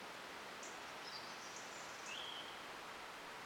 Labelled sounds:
Water Rail (Rallus aquaticus)
- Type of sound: nocturnal flight call
- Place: Great Britain (near Wallington), Greater London, England, United Kingdom
- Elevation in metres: 80
- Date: 2020-09-04 05:09
- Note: Slightly modified with High Pass Filter and Amplification. Recorded at night using Tascam DR-05x recorder and a Depusheng Shotgun Microphone from my suburban, South London garden